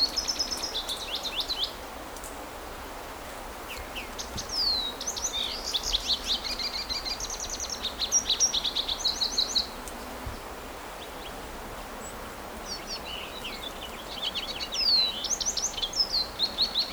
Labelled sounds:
Lesser Goldfinch (Spinus psaltria)
- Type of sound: song